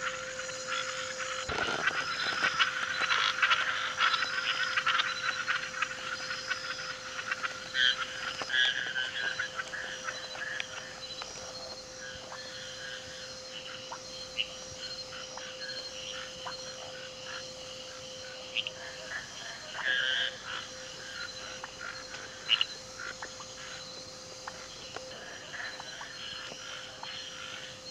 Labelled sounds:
Dendropsophus marmoratus